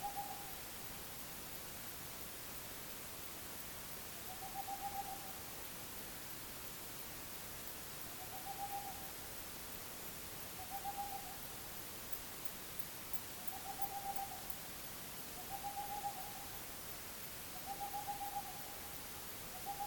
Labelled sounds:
Boreal Owl (Aegolius funereus)